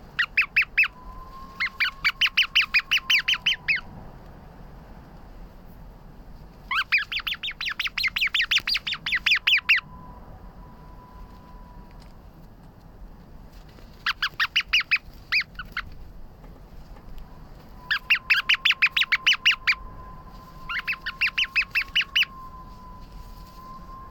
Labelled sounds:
Wilson's Storm Petrel (Oceanites oceanicus)